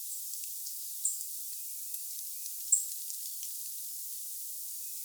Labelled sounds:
Song Thrush (Turdus philomelos)
- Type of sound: call
- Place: Pierre-Percée, Meurthe-et-Moselle, Grand Est, France
- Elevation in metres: 500
- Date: 2017-02-11 10:00